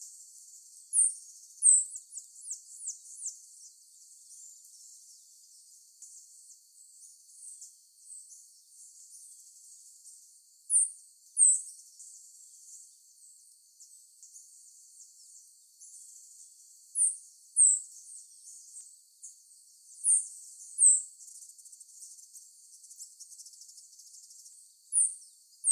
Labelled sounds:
Rufous-tailed Hummingbird (Amazilia tzacatl)
- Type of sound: song
- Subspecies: jucunda
- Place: Pichincha: Mindo 1275 m, Ecuador
- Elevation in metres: 1300
- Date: 2023-04-21 06:30
- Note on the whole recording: throughout recording, ind. perched ca. 3m above ground, close to gesneriad flowers it defends daily; as it sang, bill opened and head swayed from one side to the other